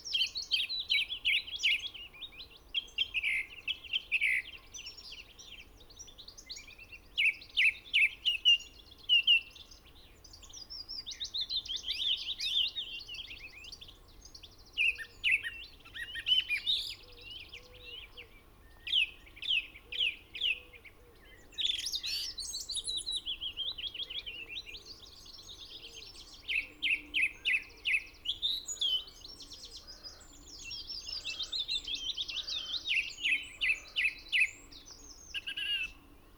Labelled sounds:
Song Thrush (Turdus philomelos)
- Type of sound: song